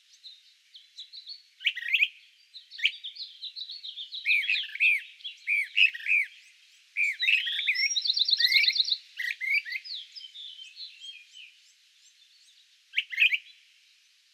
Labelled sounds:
Bewick's Wren (Thryomanes bewickii)
- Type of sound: song